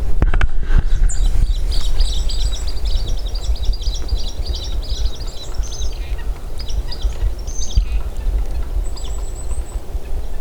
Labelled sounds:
American Tree Sparrow (Spizelloides arborea)